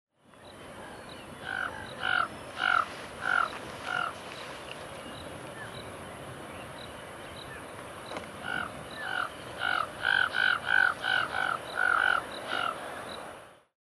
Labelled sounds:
White-necked Raven (Corvus albicollis)
- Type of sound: call
- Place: Oribi gorge, Kwazulu-Natal, South Africa
- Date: 2014-10-30 16:00